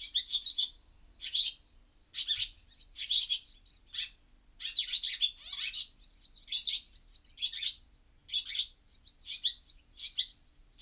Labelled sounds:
Barn Swallow (Hirundo rustica)
- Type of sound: song